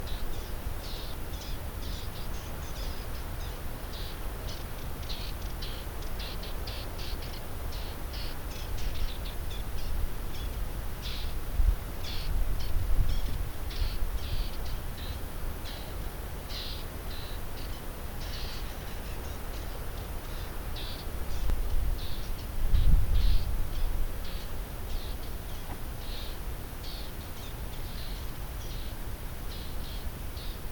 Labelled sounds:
Dartford Warbler (Curruca undata)
- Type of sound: call
- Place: Sentiero per Filicudi Siccagni (near Filicudi Porto), Provincia di Messina, Sicilia, Italy
- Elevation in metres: 550
- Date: 2021-07-14 08:30